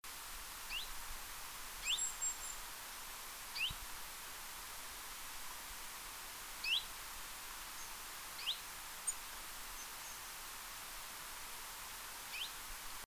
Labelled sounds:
Common Chiffchaff (Phylloscopus collybita)
- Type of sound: call
- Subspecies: collybita
- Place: Saarde Parish, Pärnu County, Latvia
- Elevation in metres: 60
- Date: 2009-08-26 09:00
- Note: ssp. probable